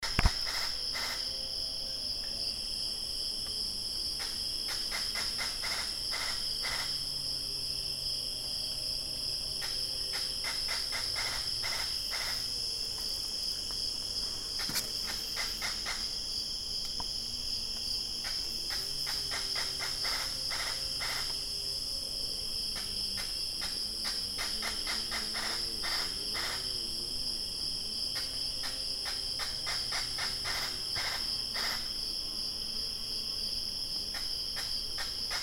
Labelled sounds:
Mount Kupe Bushshrike (Chlorophoneus kupeensis)
- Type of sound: song
- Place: Mount Kupe, Max's Trail, Nyasoso, Cameroon
- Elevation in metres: 1260
- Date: 2014-02-28 12:00